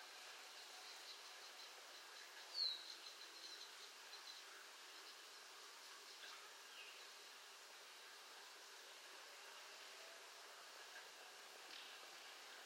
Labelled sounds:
Eared Quetzal (Euptilotis neoxenus)